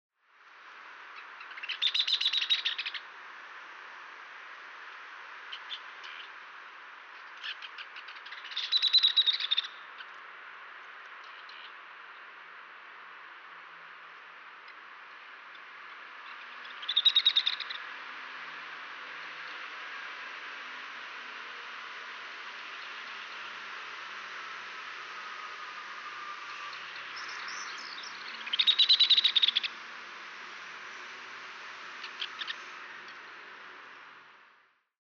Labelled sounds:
Crag Chilia (Ochetorhynchus melanurus)
- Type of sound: song
- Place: El Yeso road (lower part), Región Metropolitana, Chile
- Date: 2018-11-30 08:00